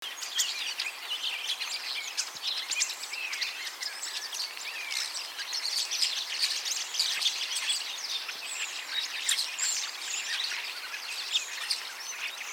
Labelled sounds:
Common Starling (Sturnus vulgaris)
- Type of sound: song, subsong
- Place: Laajakallio, Kirkkonummi, Uusimaa, Finland
- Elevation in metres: 30
- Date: 2015-10-18 10:04
- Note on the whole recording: Zoom H1